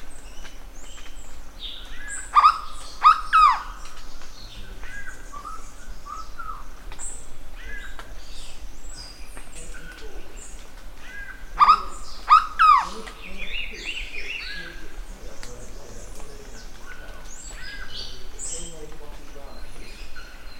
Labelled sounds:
Hooded Berryeater (Carpornis cucullata)
- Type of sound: song